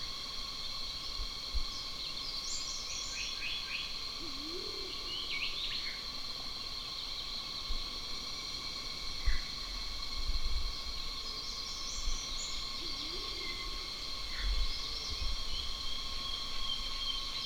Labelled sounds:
Yellow-throated Whistler (Pachycephala macrorhyncha)
- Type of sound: song